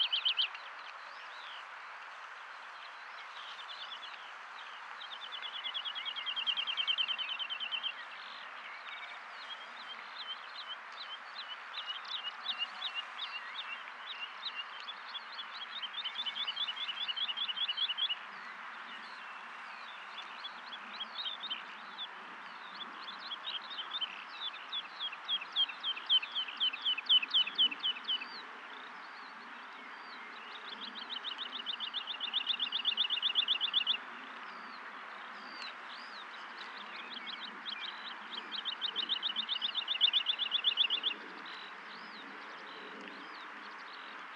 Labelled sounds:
Woodlark (Lullula arborea)
- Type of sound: song